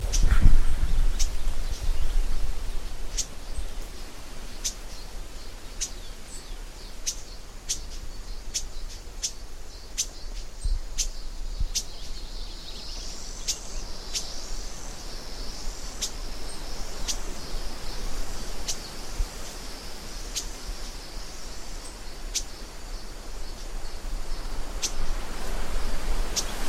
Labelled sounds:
Black-goggled Tanager (Trichothraupis melanops)
- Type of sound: call
- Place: Estação Ecológica Mata Preta, Abelardo Luz, Santa Catarina, Brazil
- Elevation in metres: 950
- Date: 2015-03-07 08:30